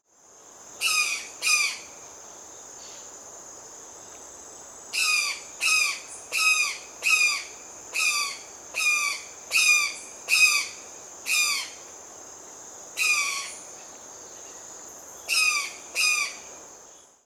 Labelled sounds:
Brown Jay (Psilorhinus morio)
- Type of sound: call
- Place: Talari Mountain Lodge, Costa Rica
- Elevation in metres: 850
- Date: 2019-07-24 08:30
- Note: Along the "Fruit Trail"; birds were in the adjoining pasture